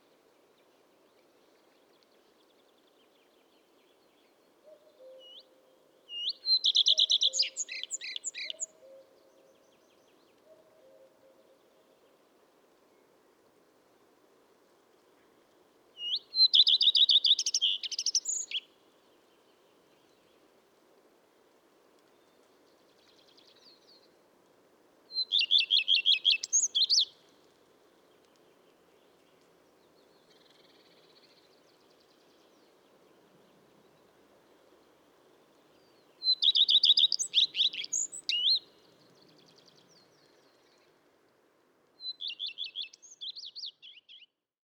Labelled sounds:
Common Redstart (Phoenicurus phoenicurus)
- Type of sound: song